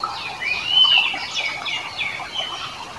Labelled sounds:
Puff-throated Babbler (Pellorneum ruficeps)
- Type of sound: song
- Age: adult
- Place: Mangalam R.F., Vellore, Tamil Nadu, India
- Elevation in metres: 1000
- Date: 2021-11-21 06:30